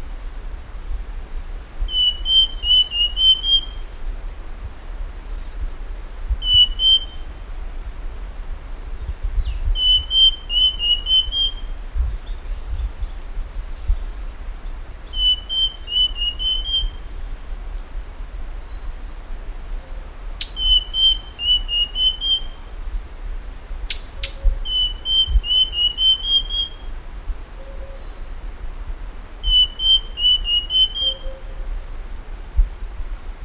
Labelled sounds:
Pale Blue Flycatcher (Cyornis unicolor)